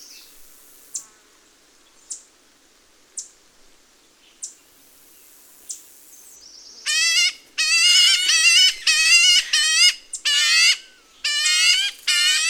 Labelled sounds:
Black-billed Magpie (Pica hudsonia)
- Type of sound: call